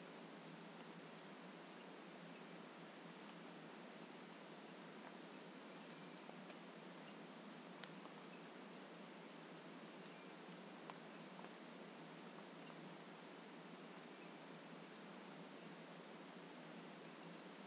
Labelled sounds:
White-browed Spinetail (Hellmayrea gularis)
- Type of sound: song